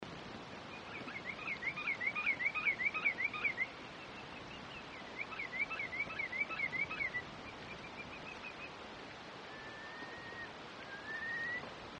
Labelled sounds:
Greater Yellowlegs (Tringa melanoleuca)
- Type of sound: call, song
- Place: Upper Yentna Glacier, Alaska, United States
- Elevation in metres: 1575
- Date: 2012-05-27
- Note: Flying over glacial ice and moraine; an unusual location to observe this animal. Possibly migrating through the pass to the north. For other possible migrants detected at this location, see XC147740, XC120607, XC120620